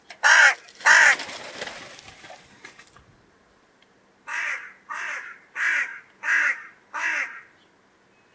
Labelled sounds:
Hooded Crow (Corvus cornix)
- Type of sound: call
- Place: Berlin-Kreuzberg, Germany
- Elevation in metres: 40
- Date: 2022-07-22 09:45